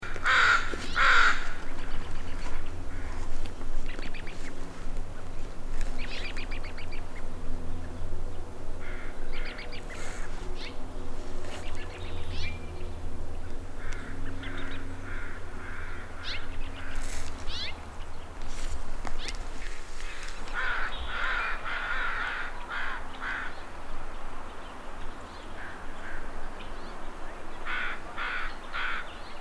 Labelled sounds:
American Crow (Corvus brachyrhynchos)
- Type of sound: Recorded on a Marantz PMD661 recorder using a Sennheiser ME66 microphone. playback-used:no